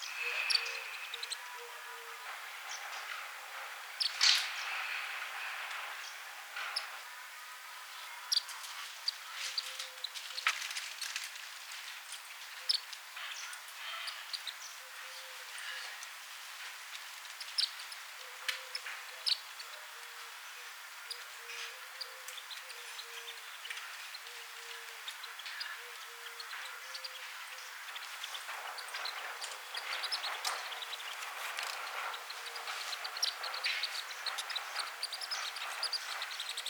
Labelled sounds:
Indian Silverbill (Euodice malabarica)